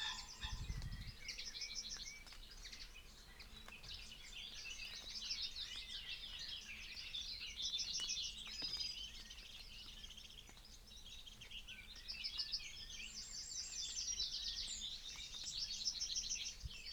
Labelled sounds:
Eurasian Blackcap (Sylvia atricapilla)